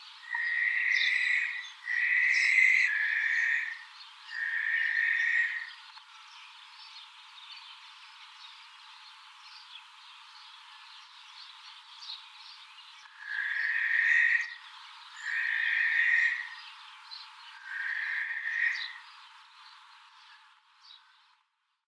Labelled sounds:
Western Barn Owl (Tyto alba)
- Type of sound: call
- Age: adult
- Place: Hartbeesfontein, Southern DC, North West, South Africa
- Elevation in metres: 1400
- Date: 2021-12-04 04:30
- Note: Calling from old deserted mill building